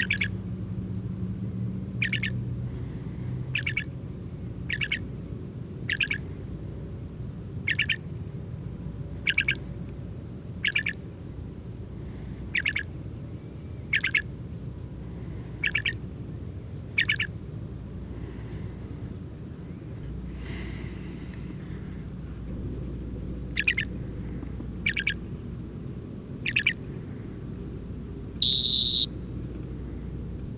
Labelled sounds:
Loggerhead Shrike (Lanius ludovicianus)
- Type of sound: song